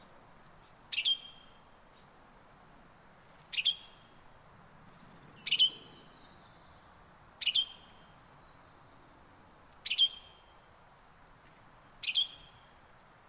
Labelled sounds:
Western Tanager (Piranga ludoviciana)
- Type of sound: call
- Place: May Lake, Yosemite NP, California, United States
- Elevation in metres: 2700
- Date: 2007-06-29 12:09